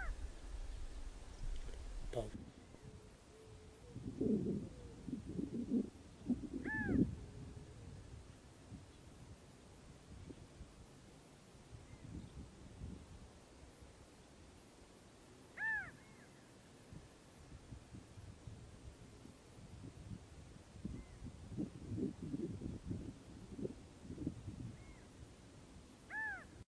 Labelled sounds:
California Quail (Callipepla californica)
- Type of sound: song